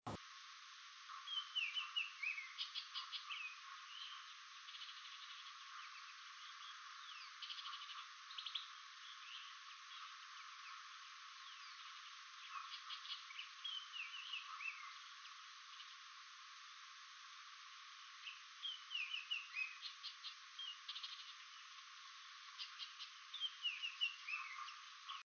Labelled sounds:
Baltimore Oriole (Icterus galbula)
- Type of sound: call, song
- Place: Winter Park, Seminole County, Florida, United States
- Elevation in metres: 20
- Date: 2014-04-13 07:30
- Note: This bird has begun to sing in my neighbor's back yard for the past couple mornings. It's on the other side of the fence, so i can't see the bird. It sounds familiar to me, but I just can't place it. I took a recording and edited it in Raven Lite 1.0. I edited out At about 0:17 I edited out several seconds of empty space and jumped to the last two times it sang while I was recording it